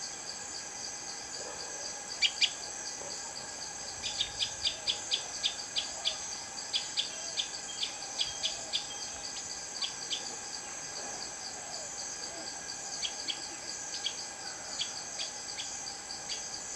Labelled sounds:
Common Tailorbird (Orthotomus sutorius)
- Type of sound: alarm call